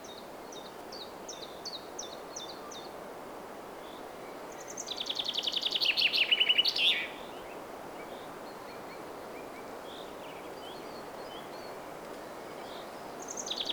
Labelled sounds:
Common Chaffinch (Fringilla coelebs)
- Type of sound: song